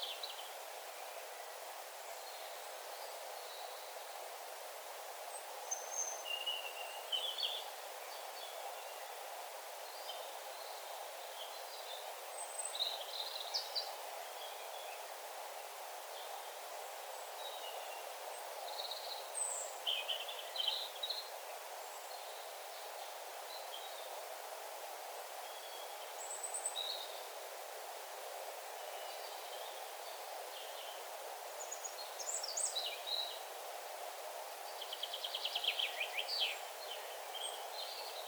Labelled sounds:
European Robin (Erithacus rubecula)
- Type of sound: song